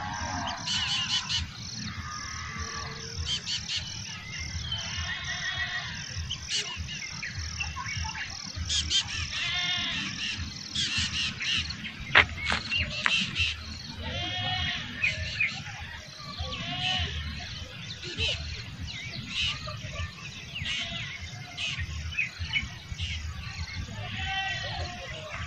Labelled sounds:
Rattling Cisticola (Cisticola chiniana)